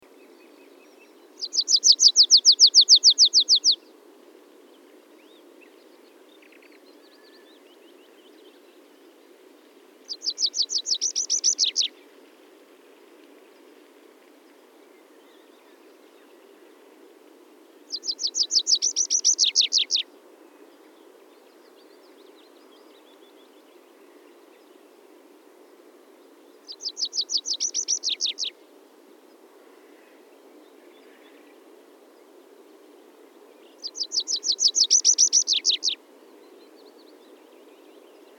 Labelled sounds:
Tree Pipit (Anthus trivialis)
- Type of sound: song
- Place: Dune reserve near Castricum, Noord-Holland, Netherlands
- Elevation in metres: 0
- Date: 2009-06-08 20:49
- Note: Bird was singing this shorter song for a while